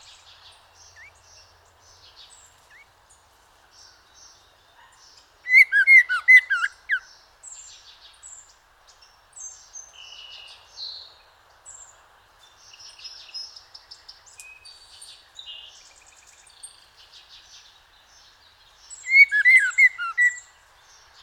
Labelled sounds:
Blue Mockingbird (Melanotis caerulescens)
- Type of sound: song